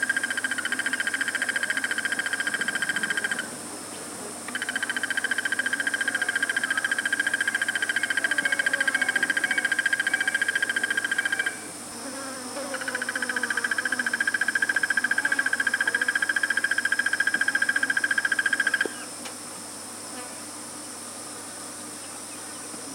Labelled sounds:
Crested Barbet (Trachyphonus vaillantii)
- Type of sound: song